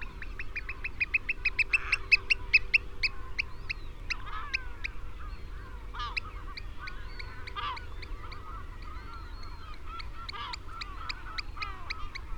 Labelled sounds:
Eurasian Oystercatcher (Haematopus ostralegus)